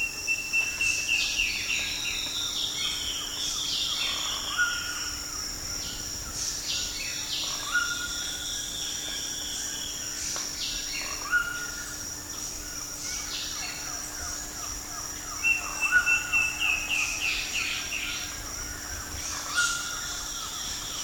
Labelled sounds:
Guianan Warbling Antbird (Hypocnemis cantator)
- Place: PNN Chiribiquete, cunaré- Amú, Colombia
- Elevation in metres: 350
- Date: 2001-01-02